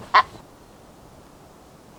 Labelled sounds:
Great Skua (Stercorarius skua)
- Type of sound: call, flight call
- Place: Eastern Region, Iceland
- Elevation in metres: 10
- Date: 2018-08-02 20:00